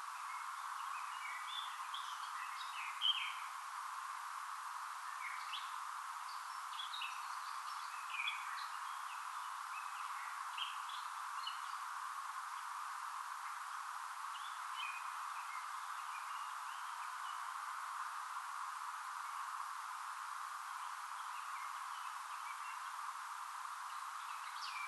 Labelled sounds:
Eurasian Blackcap (Sylvia atricapilla)
- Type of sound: song